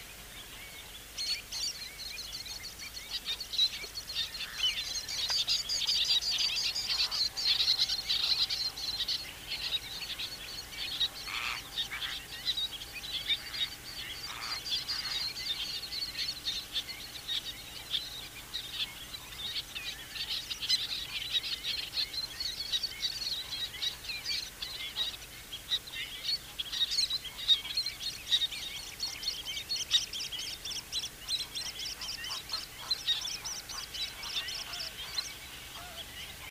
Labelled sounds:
Little Tern (Sternula albifrons)